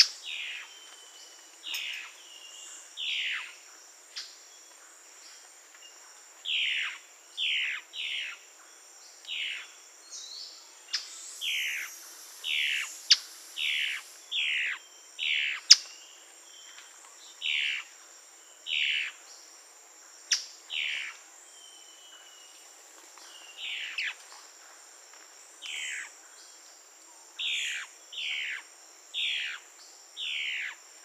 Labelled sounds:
Bare-eyed Antbird (Rhegmatorhina gymnops)
- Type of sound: call